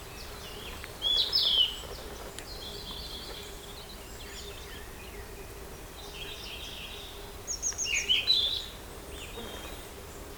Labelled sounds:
Yellow-rumped Flycatcher (Ficedula zanthopygia)
- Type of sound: song